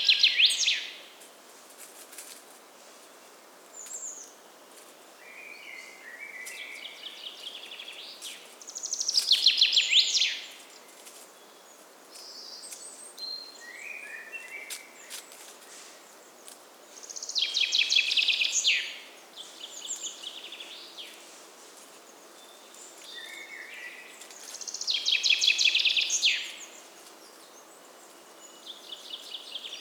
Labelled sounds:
Common Chaffinch (Fringilla coelebs)
- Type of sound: song